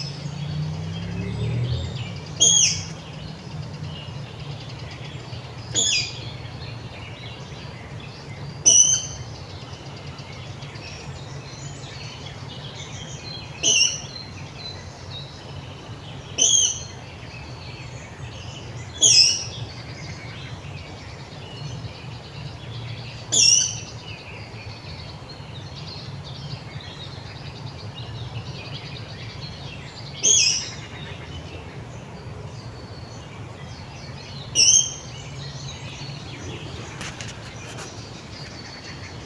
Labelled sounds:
Water Rail (Rallus aquaticus)